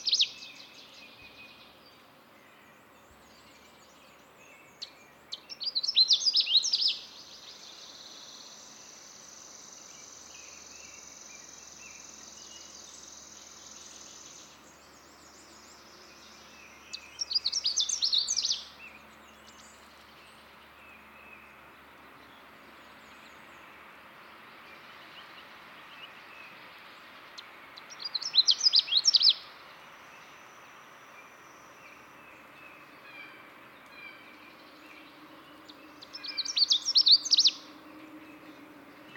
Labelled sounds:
Canada Warbler (Cardellina canadensis)
- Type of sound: song